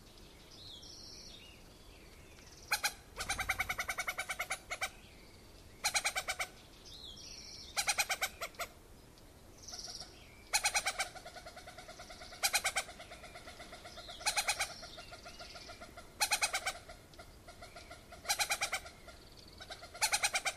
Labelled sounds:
Chestnut-throated Huet-huet (Pteroptochos castaneus)
- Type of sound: call